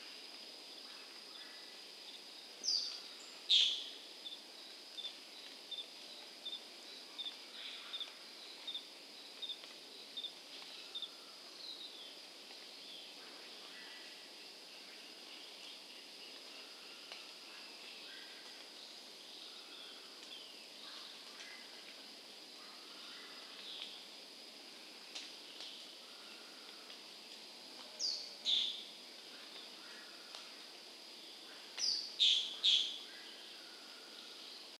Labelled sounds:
Red-headed Manakin (Ceratopipra rubrocapilla)
- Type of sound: call